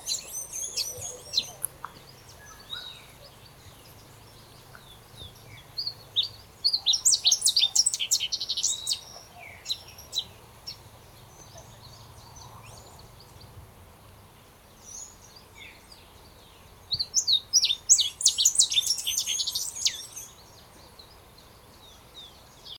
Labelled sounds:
Chestnut-throated Seedeater (Sporophila telasco)
- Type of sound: song